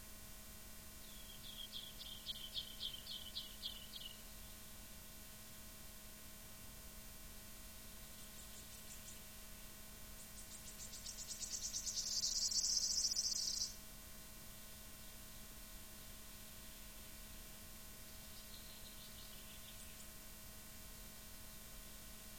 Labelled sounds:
Wood Warbler (Phylloscopus sibilatrix)
- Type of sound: song